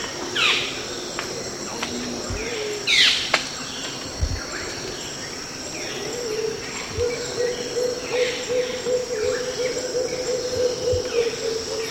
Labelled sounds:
Wallace's Fruit Dove (Ptilinopus wallacii)
- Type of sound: song